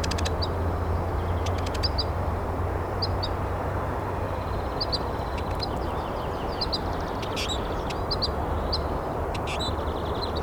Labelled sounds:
Eurasian Siskin (Spinus spinus)